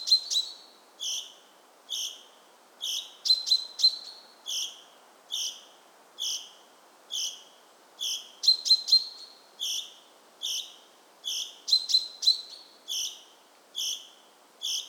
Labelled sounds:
Common Chaffinch (Fringilla coelebs)